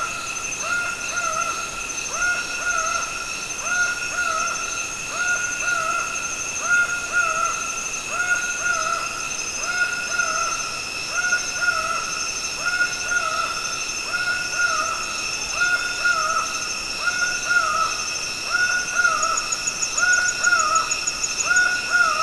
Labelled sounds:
Laughing Falcon (Herpetotheres cachinnans)
- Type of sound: song